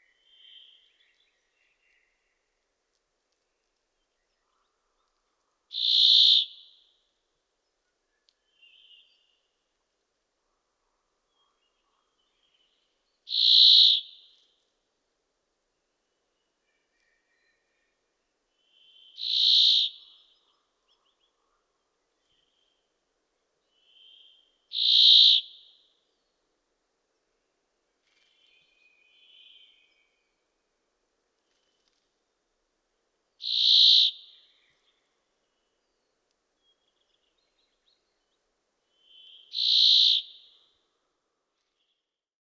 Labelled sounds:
Brambling (Fringilla montifringilla)
- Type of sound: song